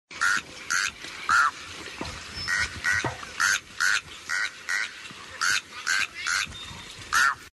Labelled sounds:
Tamaulipas Crow (Corvus imparatus)
- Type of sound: call
- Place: Rancho Loreto, San Fernando, Tamaulipas, Mexico
- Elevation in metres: 30
- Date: 2008-10-04 11:00